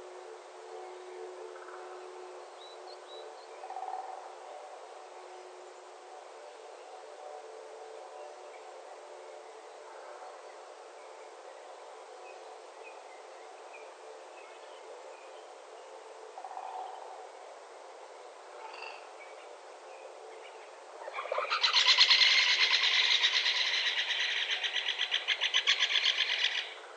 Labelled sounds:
Great Spotted Woodpecker (Dendrocopos major)